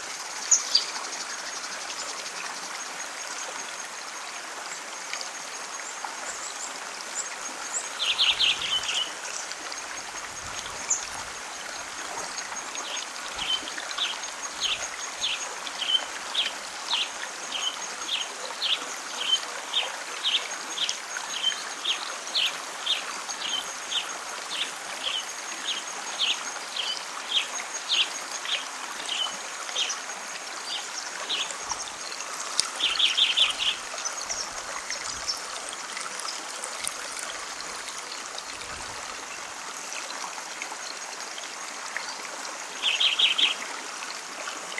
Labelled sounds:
Barka Indigobird (Vidua larvaticola)